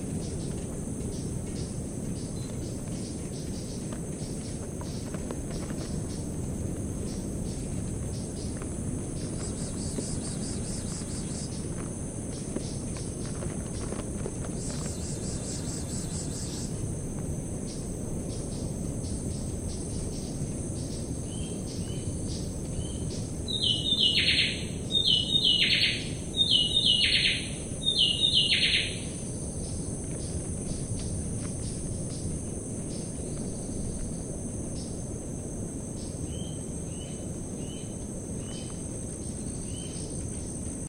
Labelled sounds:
Bay Wren (Cantorchilus nigricapillus)
- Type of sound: song
- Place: Bahía Solano, Choco, Colombia
- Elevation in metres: 70
- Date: 2012-11-22 07:00